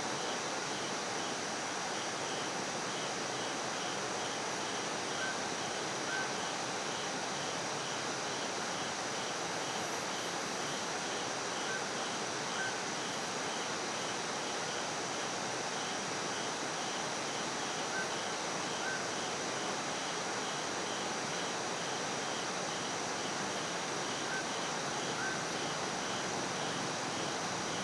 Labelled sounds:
Mountain Scops Owl (Otus spilocephalus)
- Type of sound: song